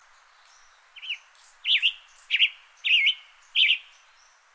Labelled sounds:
Western Tanager (Piranga ludoviciana)
- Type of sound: song
- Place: Rustler Park, Chiricahua Mountains, Cochise County, Arizona, United States
- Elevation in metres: 2570
- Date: 2007-07-06 07:14